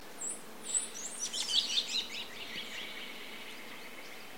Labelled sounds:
Abert's Towhee (Melozone aberti)
- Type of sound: call
- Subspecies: dumeticola
- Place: Bill Williams River NWR, Arizona, United States
- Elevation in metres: 150
- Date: 2014-04-28 08:20
- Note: Squeal duet, probably involving a fledgling and an adult, but the birds were not seen